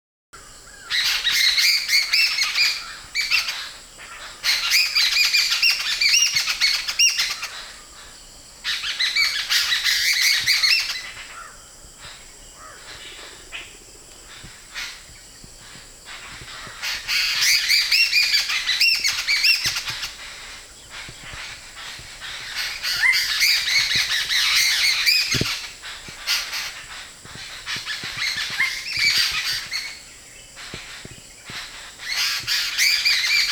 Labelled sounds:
Jungle Babbler (Argya striata)
- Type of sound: call